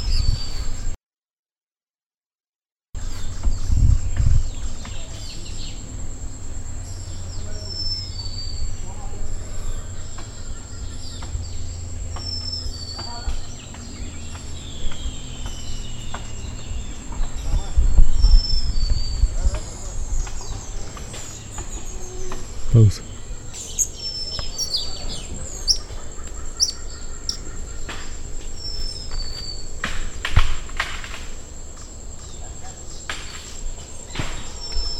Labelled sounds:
Scaly-breasted Hummingbird (Phaeochroa cuvierii)
- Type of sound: song